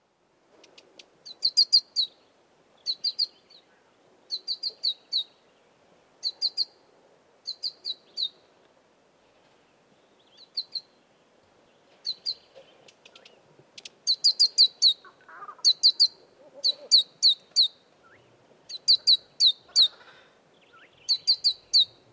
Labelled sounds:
Collared Sunbird (Hedydipna collaris)
- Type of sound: song
- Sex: male
- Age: adult
- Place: Ndlambe Local Municipality (near Emabaleni), Western District, Eastern Cape, South Africa
- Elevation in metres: 170
- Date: 2021-07-24 10:00
- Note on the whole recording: Male bird calling from the top of an Acacia tree in the early morning in mid winter